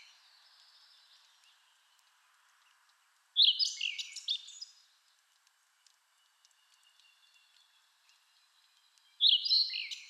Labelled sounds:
Orange-billed Nightingale-Thrush (Catharus aurantiirostris)
- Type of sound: song